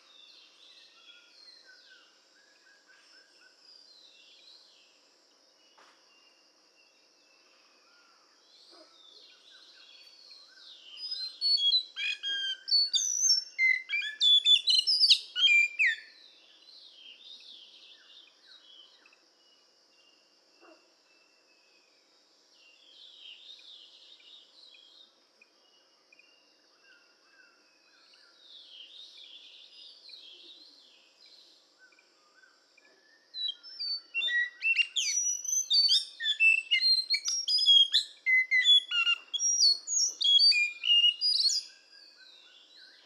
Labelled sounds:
Blue Whistling Thrush (Myophonus caeruleus)
- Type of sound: song